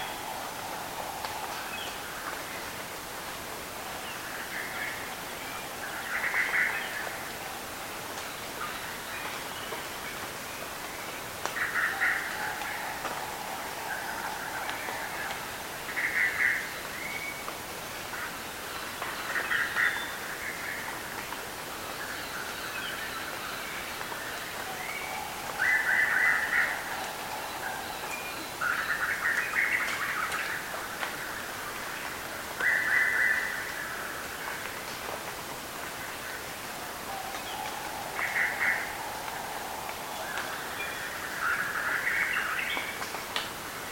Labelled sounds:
Little Greenbul (Eurillas virens)
- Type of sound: song